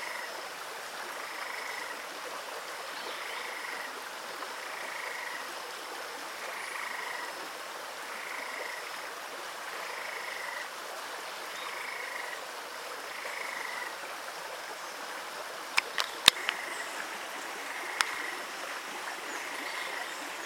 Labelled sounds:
Stiles's Tapaculo (Scytalopus stilesi)
- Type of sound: song